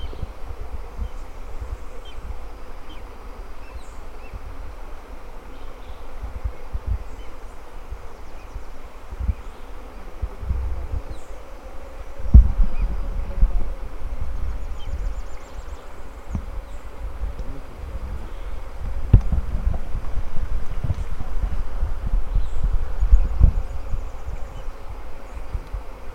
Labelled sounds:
Black-and-white Hawk-Eagle (Spizaetus melanoleucus)
- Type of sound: call